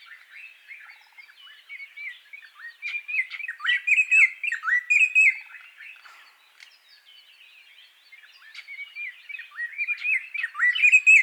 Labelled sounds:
White-browed Robin-Chat (Cossypha heuglini)